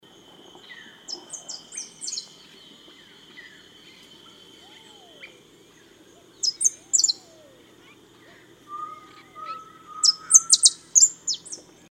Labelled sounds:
Saffron Finch (Sicalis flaveola)
- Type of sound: song
- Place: Aquidauana, MS. Road to Barra Mansa, Brazil
- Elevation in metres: 160
- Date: 2000-01-11 07:52
- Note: Road to Barra Mansa - scattered clumps of bushes with short grass between